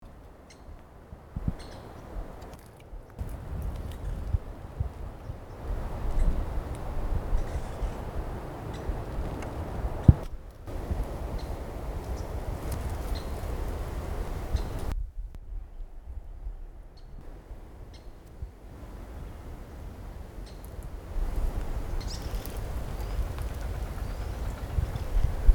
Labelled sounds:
Freckle-breasted Woodpecker (Dendrocopos analis)
- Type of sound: call
- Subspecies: analis
- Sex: female, male
- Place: Kutuh, Badung, Bali, Indonesia
- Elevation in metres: 80
- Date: 2014-10-10 16:00
- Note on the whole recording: In a bushy dry area with a few trees scattered. Male and female seen at short distance. The weak "purring" sounds are a part of the contact calls. Some intervals and records imperfections shortened